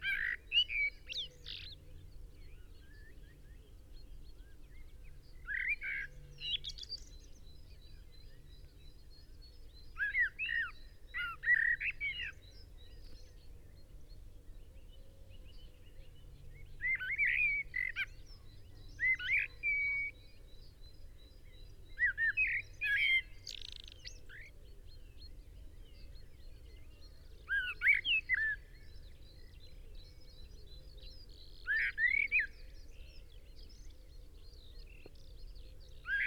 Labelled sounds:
Common Blackbird (Turdus merula)
- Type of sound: song